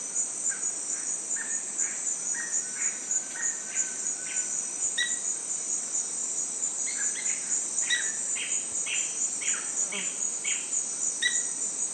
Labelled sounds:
Boat-billed Tody-Tyrant (Hemitriccus josephinae)
- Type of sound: call